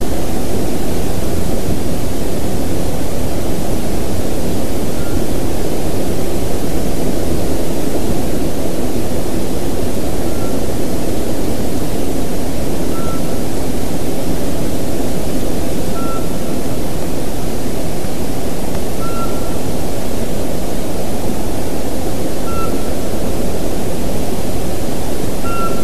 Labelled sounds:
Eurasian Pygmy Owl (Glaucidium passerinum)
- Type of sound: call, dawn song, song
- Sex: male
- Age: adult
- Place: Vecpils pagasts, Durbe Municipality, Latvia
- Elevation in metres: 70
- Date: 2021-02-20 07:26
- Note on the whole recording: A male pygmy owl was singing his territorial song/call. The eagle couple sang their territorial song together near their nest at 4' 30''. The female eagle's voice has lower pitch than the male's. (The female is a mezzo soprano or even alto while the male is a tenor.) Recording is made with a video camera placed at the nest of a white-tailed sea eagle at the altitude of about 25 m above ground. Recording is not modified in any way. The microphone is placed under the nest. Habitat is a mixed forest with broadleaved and coniferous trees with some wetland